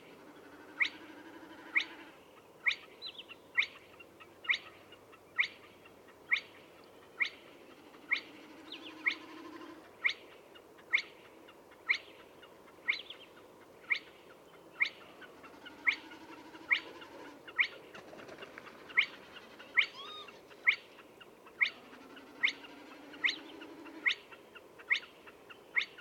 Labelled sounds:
Spotted Crake (Porzana porzana)
- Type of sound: song